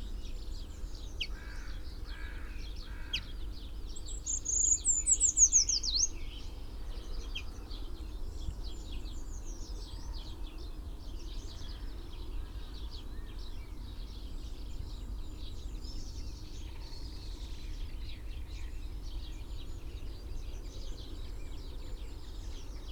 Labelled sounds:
Eurasian Treecreeper (Certhia familiaris)
- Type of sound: call